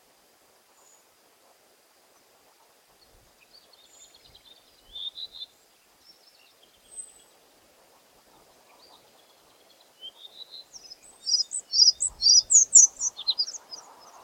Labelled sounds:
Semicollared Flycatcher (Ficedula semitorquata)
- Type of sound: song